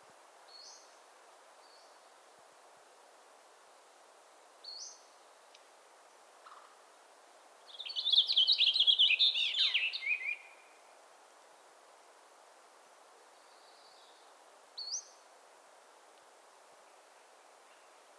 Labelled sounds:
Cassin's Finch (Haemorhous cassinii)
- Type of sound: song